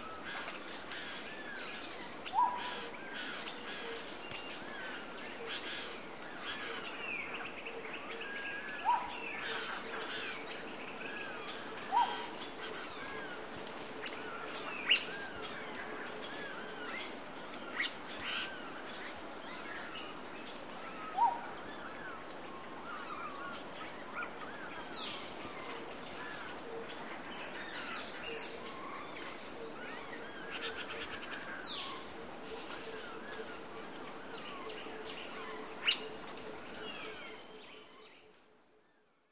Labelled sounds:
Baumann's Olive Greenbul (Phyllastrephus baumanni)
- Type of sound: call